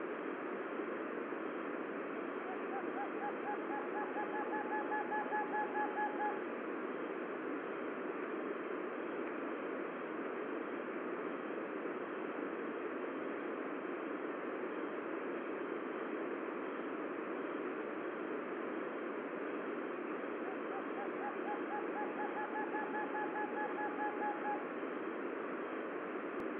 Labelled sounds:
Rufescent Screech Owl (Megascops ingens)
- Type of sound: song
- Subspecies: colombianus
- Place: Otun Quimbaya, Colombia
- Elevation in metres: 2000
- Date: 2017-01-12 04:30